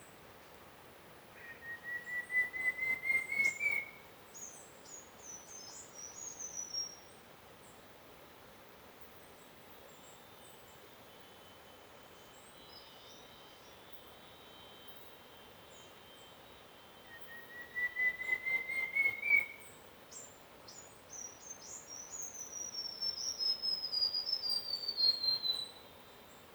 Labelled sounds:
Speckle-breasted Antpitta (Cryptopezus nattereri)
- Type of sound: song
- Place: Trilha da torre, Bananal, São Paulo, Brazil
- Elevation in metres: 1400
- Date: 2022-03-01 09:45